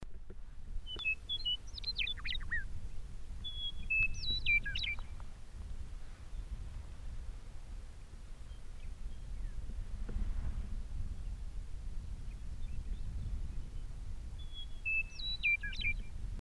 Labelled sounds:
Western Meadowlark (Sturnella neglecta)
- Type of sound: song
- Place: Kevin Rim, Toole County, Montana, United States
- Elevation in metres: 1200
- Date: 2015-04-17 14:30